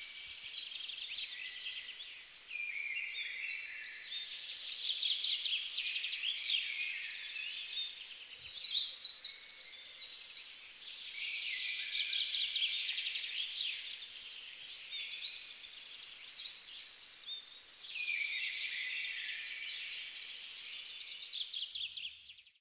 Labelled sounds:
Eurasian Treecreeper (Certhia familiaris)